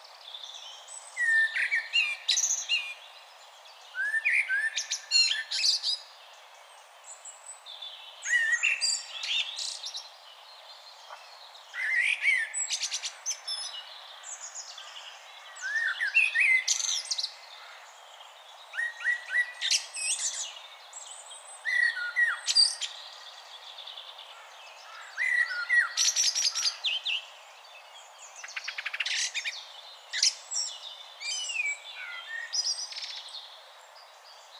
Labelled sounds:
Common Blackbird (Turdus merula)
- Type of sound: song